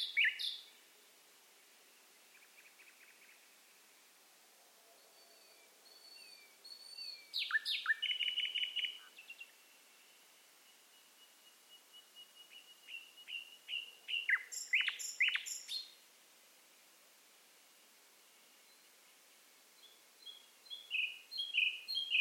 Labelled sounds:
Common Nightingale (Luscinia megarhynchos)
- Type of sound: song